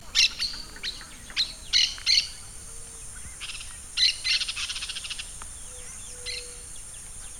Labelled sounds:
Yellow-chevroned Parakeet (Brotogeris chiriri)
- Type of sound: call
- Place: Pantanal, Porto Jofre area, Mato Grosso, Brazil
- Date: 2005-07-29 15:00
- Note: ID certainty 100%. (Archiv. tape 377 side B track 33 seq. A)